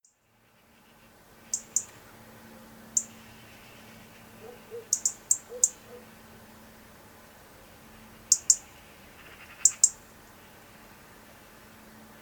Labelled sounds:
European Robin (Erithacus rubecula)
- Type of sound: call, "ticking"
- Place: Sant'Egidio alla Vibrata, TE, Italy
- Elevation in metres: 240
- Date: 2017-01-13 08:30